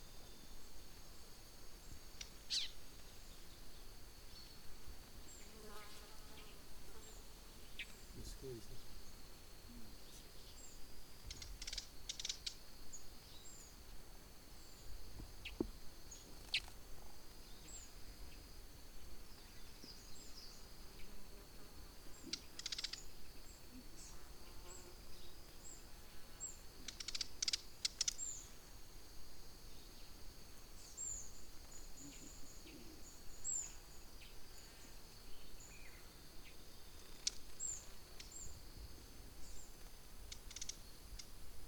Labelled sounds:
Regal Sunbird (Cinnyris regius)
- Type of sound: call